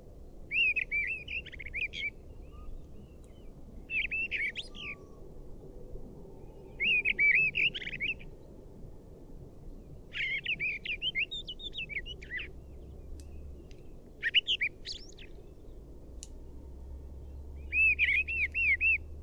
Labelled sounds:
Mistle Thrush (Turdus viscivorus)
- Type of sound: song